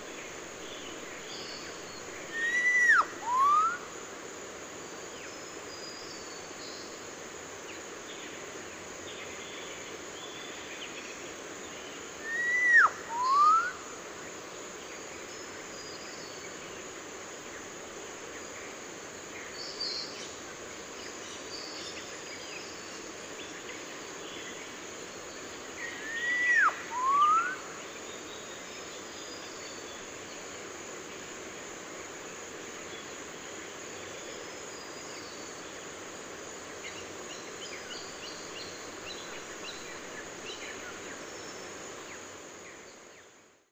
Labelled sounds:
Mao (Gymnomyza samoensis)
- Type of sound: song